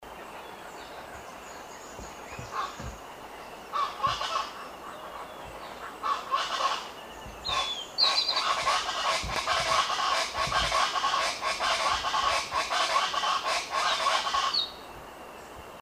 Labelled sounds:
Colombian Chachalaca (Ortalis columbiana)
- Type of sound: song
- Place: Finca Agroturistica Dulima, LLanitos, Ibague, Tolima, Colombia
- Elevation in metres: 1700
- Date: 2022-02-02 06:36